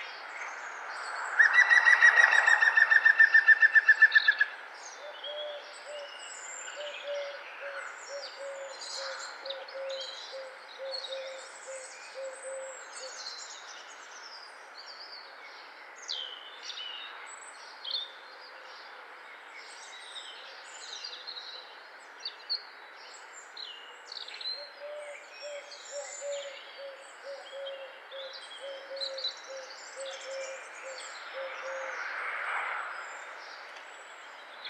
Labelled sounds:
European Green Woodpecker (Picus viridis)